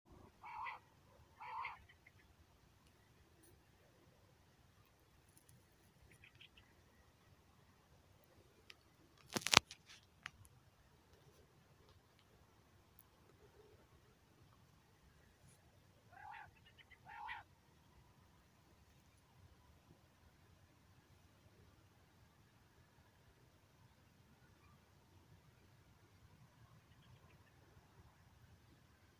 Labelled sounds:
Common Quail (Coturnix coturnix)
- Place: Gmina Goleniów (near Goleniów), Goleniów County, West Pomeranian Voivodeship, Poland
- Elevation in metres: 30
- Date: 2022-08-15 06:30